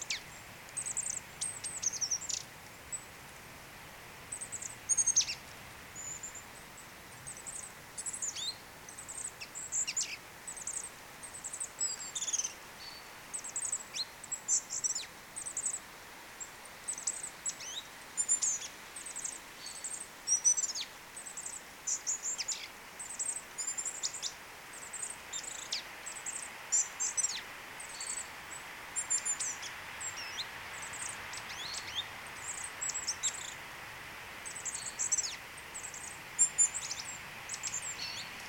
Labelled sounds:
Goldcrest (Regulus regulus)